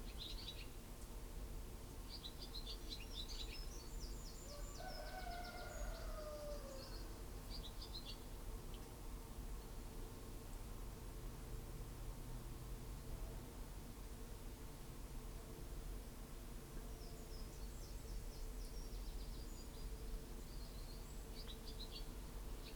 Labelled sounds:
Barn Swallow (Hirundo rustica)
- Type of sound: call